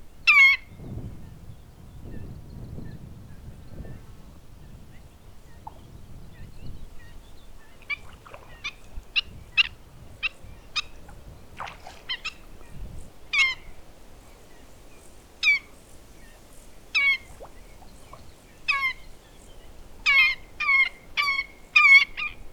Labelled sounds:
Black-winged Stilt (Himantopus himantopus)
- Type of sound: alarm call